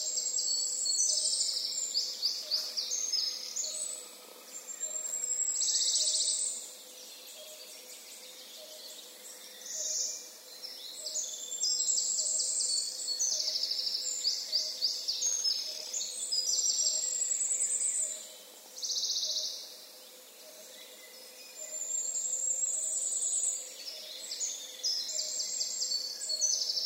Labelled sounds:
Wood Warbler (Phylloscopus sibilatrix)
- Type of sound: song